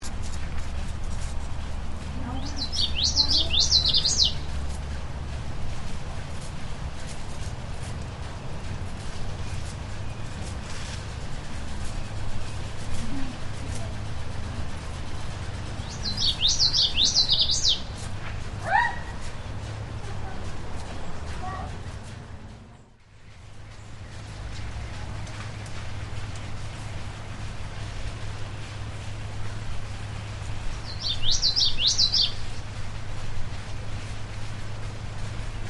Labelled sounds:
Common Yellowthroat (Geothlypis trichas)
- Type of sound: song
- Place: Huntington Library and Botanical Gardens, Los Angeles Cty., California, United States
- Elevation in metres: 200
- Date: 2012-06-29 11:52
- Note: Three strophes of song - the break in the cut was about a minute. Recorded on the library grounds by a reedy pond. Noise below 100 Hz filtered to remove wind and street noise